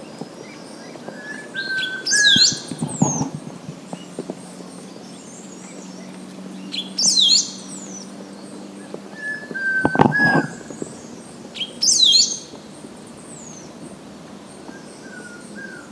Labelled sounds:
Black-cowled Saltator (Saltator nigriceps)
- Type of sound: song